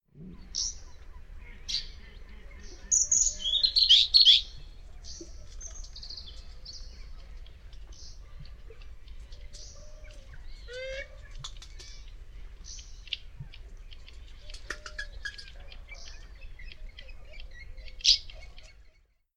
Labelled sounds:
Bluethroat (Luscinia svecica)
- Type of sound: subsong
- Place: Estany d'Ivars-Vilasana, El Pla d'Urgell, Catalunya, Spain
- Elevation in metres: 240
- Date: 2020-01-04 10:30